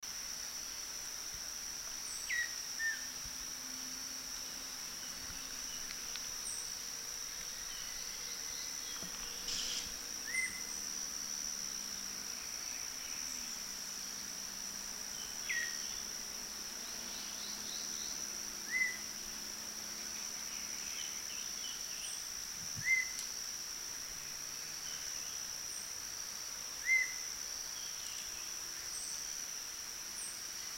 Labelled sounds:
Large-headed Flatbill (Ramphotrigon megacephalum)
- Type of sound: song
- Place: Morro da Turquia, Pomerode, Santa Catarina, Brazil
- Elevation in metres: 400
- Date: 2010-01-02 8:10